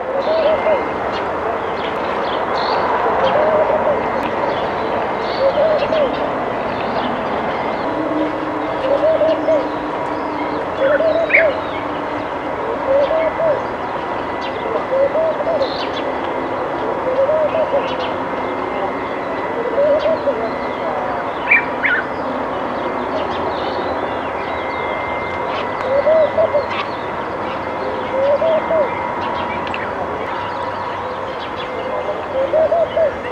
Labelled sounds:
Laughing Dove (Spilopelia senegalensis)
- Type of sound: song
- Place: HaArava Region (near Eilat), Be'er Sheva, South District, Israel
- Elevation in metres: 10
- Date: 2016-04-12 09:31